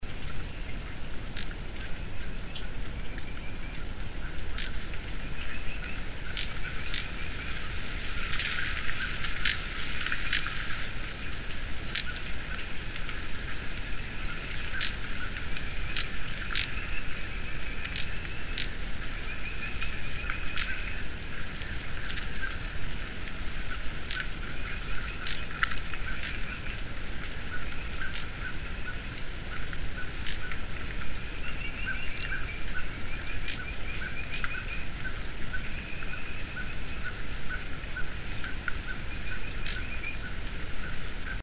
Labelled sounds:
Tourmaline Sunangel (Heliangelus exortis)
- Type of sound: call
- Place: Entre La Romelia y El Planchon (PNN Munchique), Charguayaco, Vereda La Romelia, Mpio El Tambo, Cauca, Colombia
- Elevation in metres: 2300
- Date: 2000-09-30 07:30